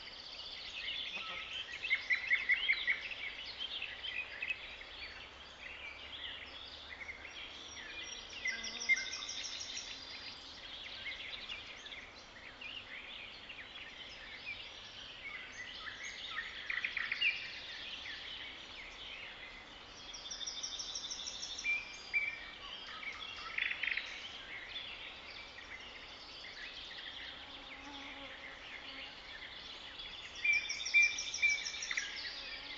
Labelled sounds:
Yellowhammer (Emberiza citrinella)
- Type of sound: song